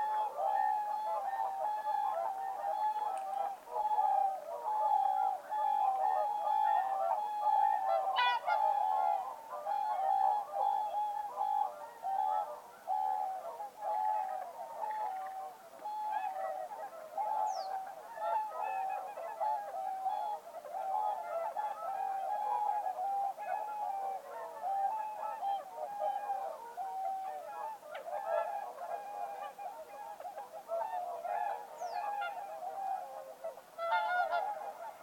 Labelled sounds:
Whooper Swan (Cygnus cygnus)